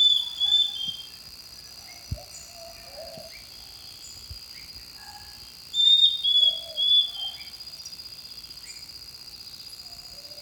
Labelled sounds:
Cordillera Azul Antbird (Myrmoderus eowilsoni)
- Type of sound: song